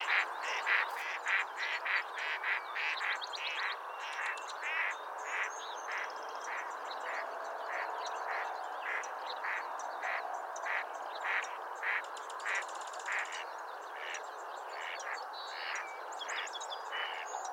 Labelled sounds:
Mexican Duck (Anas diazi)
- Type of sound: call
- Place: Parque Estatal Sierra Morelos, Toluca de Lerdo, Toluca, Estado de México, Mexico
- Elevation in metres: 2700
- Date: 2022-07-12 08:07